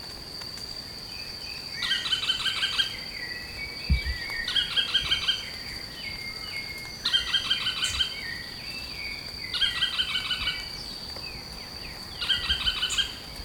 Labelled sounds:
White-eyed Foliage-gleaner (Automolus leucophthalmus)
- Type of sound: song
- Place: PP Urugua-i, Misiones, Argentina
- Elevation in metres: 320
- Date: 2018-12-01 07:00